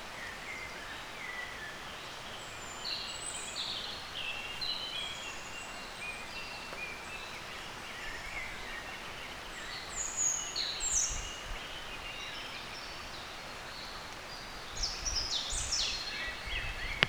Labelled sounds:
European Robin (Erithacus rubecula)
- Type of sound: song